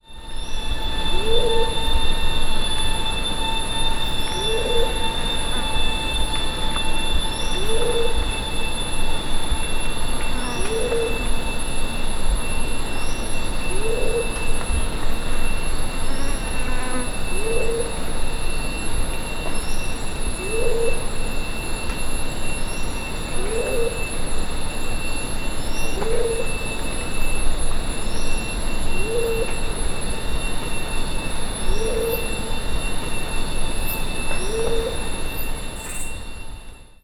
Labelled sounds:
Mindanao Bleeding-heart (Gallicolumba crinigera)
- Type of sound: song
- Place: PICOP, Philippines
- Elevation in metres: 150